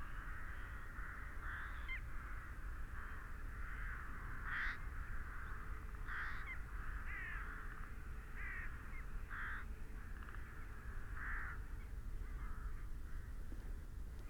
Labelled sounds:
Rook (Corvus frugilegus)